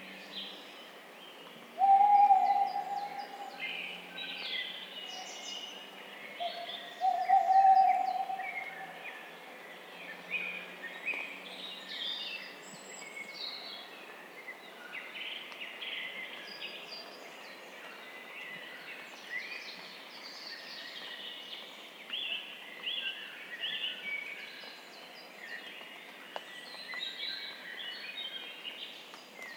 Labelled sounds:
Tawny Owl (Strix aluco)
- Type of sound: song